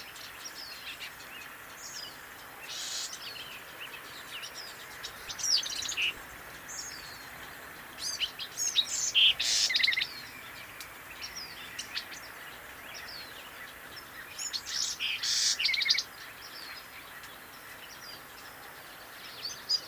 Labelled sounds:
Bewick's Wren (Thryomanes bewickii)
- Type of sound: plastic song